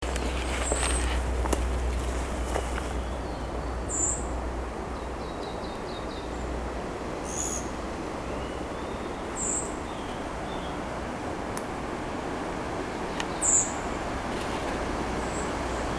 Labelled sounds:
Eyebrowed Thrush (Turdus obscurus)
- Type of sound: flight call
- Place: Gornyy Khutor, Chernigovskiy rayon, Primorskiy kray, Russian Federation
- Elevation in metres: 180
- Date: 2015-05-21 08:00